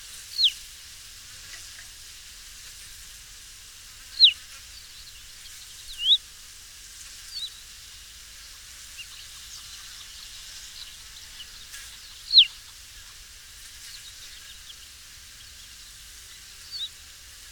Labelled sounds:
Long-billed Pipit (Anthus similis)
- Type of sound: call
- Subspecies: captus
- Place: Emek HaMayanot, Yizrael, North District, Israel
- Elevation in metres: 260
- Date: 2019-04-07 10:00